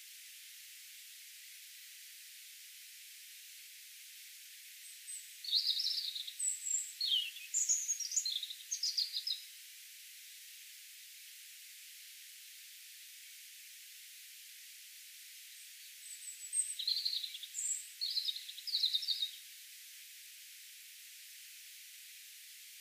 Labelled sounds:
European Robin (Erithacus rubecula)
- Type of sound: song